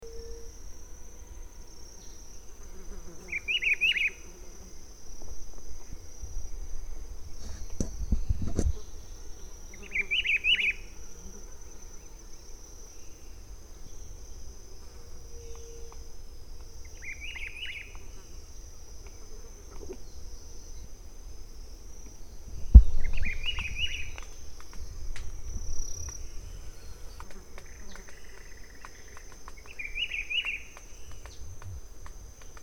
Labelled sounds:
Rufous-browed Peppershrike (Cyclarhis gujanensis)
- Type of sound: song
- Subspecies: ochrocephala
- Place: Forestal Belga (Cruce Caballero), San Pedro, Misiones, Argentina
- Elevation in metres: 420
- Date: 2019-10-10 10:00
- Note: BLL512-80 "AVES ARGENTINAS/AOP Inventario Fauna"